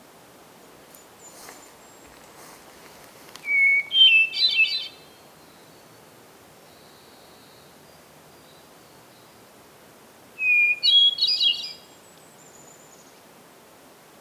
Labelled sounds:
Hermit Thrush (Catharus guttatus)
- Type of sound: song